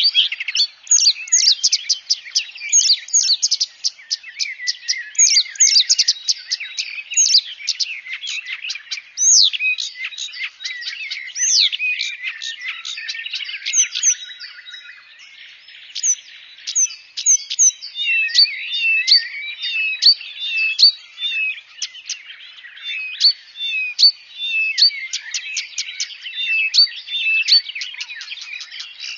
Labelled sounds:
Blyth's Reed Warbler (Acrocephalus dumetorum)